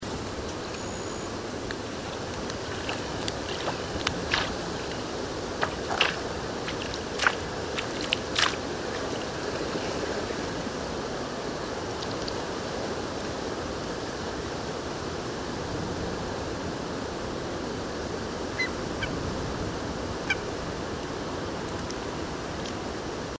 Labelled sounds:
Blue-billed Duck (Oxyura australis)
- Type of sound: Display splashing, call
- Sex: male
- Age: adult
- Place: Oatlands, Southern Midlands Council, Tasmania, Australia
- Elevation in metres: 400
- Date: 2021-01-24 17:30
- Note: Splashes by male in display and then some notes